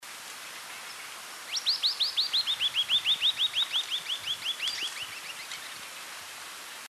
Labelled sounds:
Olivaceous Woodcreeper (Sittasomus griseicapillus)
- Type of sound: song
- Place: Parque Nacional Cavernas do Peruaçu, Januária, Minas Gerais, Brazil
- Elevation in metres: 750
- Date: 2003-08-06 9:36